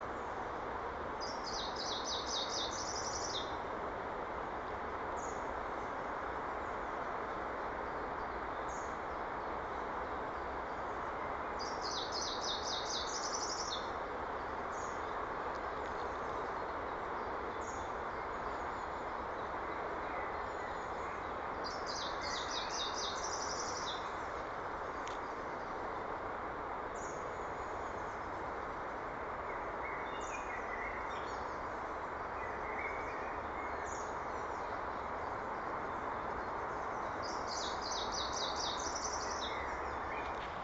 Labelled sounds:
Greenish Warbler (Phylloscopus trochiloides)
- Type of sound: song
- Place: Cheboksary, gorod Cheboksary, Chuvashia, Russian Federation
- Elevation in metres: 190
- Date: 2013-06-22 11:00